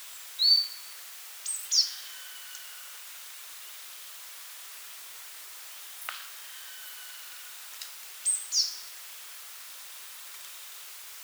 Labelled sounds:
Marsh Tit (Poecile palustris)
- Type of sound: call